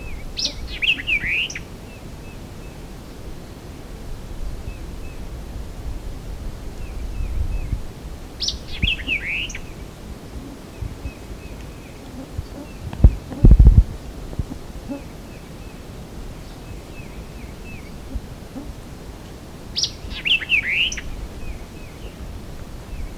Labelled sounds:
White-eyed Vireo (Vireo griseus)
- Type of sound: song